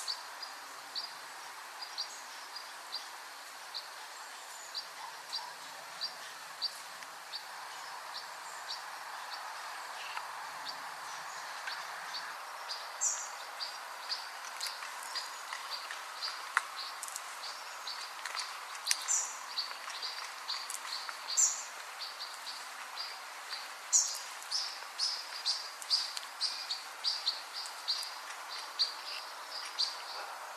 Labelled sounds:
European Pied Flycatcher (Ficedula hypoleuca)
- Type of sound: call